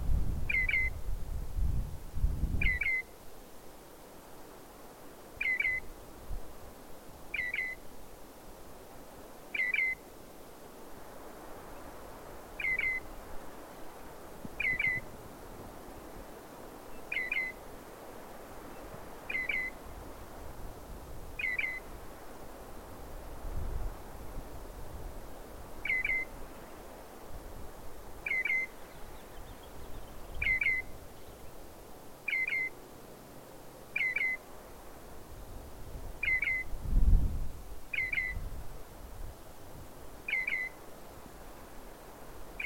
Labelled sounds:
Loggerhead Shrike (Lanius ludovicianus)
- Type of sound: call